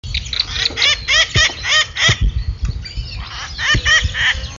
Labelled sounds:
Red-masked Parakeet (Psittacara erythrogenys)
- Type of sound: call
- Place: Quebrada Frejolillo - Piura, Peru
- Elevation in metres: 600
- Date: 2007-01-12 8:00